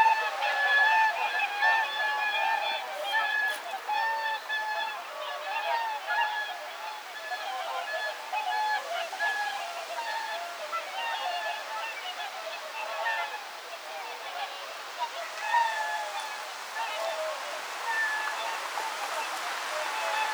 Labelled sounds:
Whooper Swan (Cygnus cygnus)